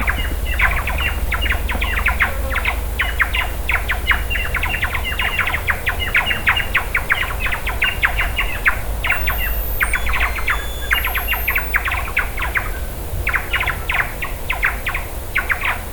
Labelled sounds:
Plush-crested Jay (Cyanocorax chrysops)
- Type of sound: chorus
- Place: Panga Research Station, Minas Gerais, Brazil
- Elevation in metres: 700
- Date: 2011-05-17 10:00